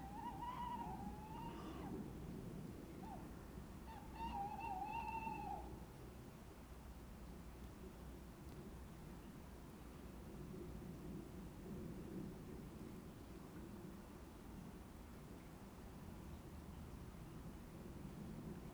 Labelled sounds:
Tawny Owl (Strix aluco)
- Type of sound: song